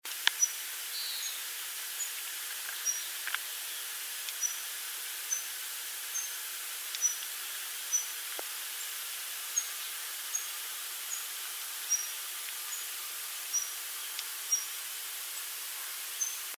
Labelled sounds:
Blue-throated Mountaingem (Lampornis clemenciae)
- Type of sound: song
- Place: Portal, Cochise County, Arizona, United States
- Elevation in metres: 1500
- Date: 1990-07-02
- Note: Natural 'song' from a bird in semiarid sycamore-oak-juniper vegetation near creek